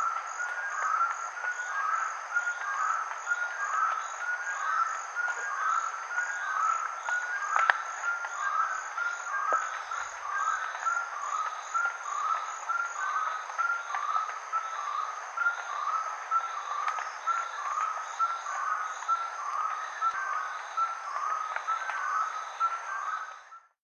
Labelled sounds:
Chestnut-headed Crake (Rufirallus castaneiceps)
- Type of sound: song